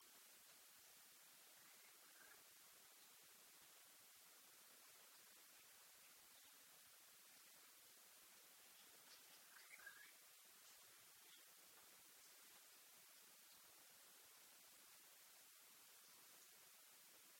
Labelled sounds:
Eurasian Curlew (Numenius arquata)
- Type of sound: call
- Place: La Faute-sur-Mer, Vendée, Pays de la Loire, France
- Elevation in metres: 0
- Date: 2021-01-02 10:30